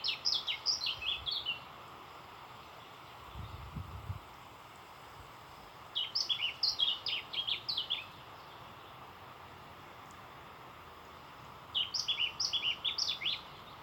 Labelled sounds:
Lemon-bellied Flyrobin (Microeca flavigaster)
- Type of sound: dawn song